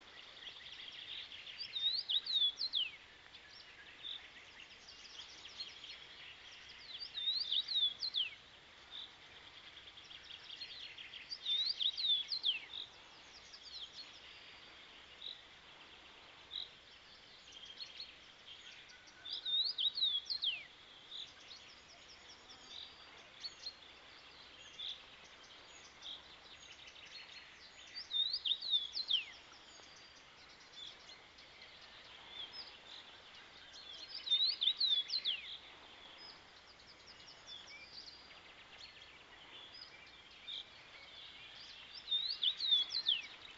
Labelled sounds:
Common Rosefinch (Carpodacus erythrinus)
- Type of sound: song
- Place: Poretskiy rayon, Chuvashia, Russian Federation
- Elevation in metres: 70
- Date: 2013-06-11 04:00